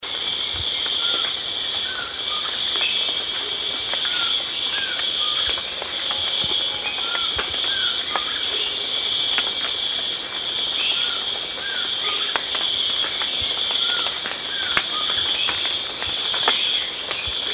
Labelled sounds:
Large-headed Flatbill (Ramphotrigon megacephalum)
- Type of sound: dawn song
- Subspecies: pectorale
- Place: Napo: Napo Galeras, Ecuador
- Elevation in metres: 1175
- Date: 2005-04-03 06:00